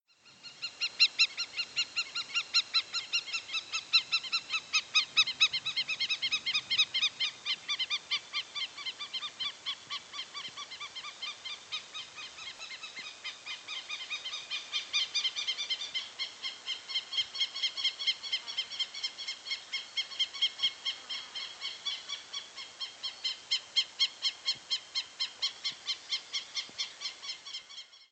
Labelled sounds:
African Wattled Lapwing (Vanellus senegallus)
- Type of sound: flight call
- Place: Nambwa Campsite / Island, Zambezi Region, Namibia
- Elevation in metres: 950
- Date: 1999-12-10 08:00
- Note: Flight calls of a pair of birds. Original recording analogue; converted to digital. Recording modified slightly, using high pass and low pass filtering, as well as slight amplification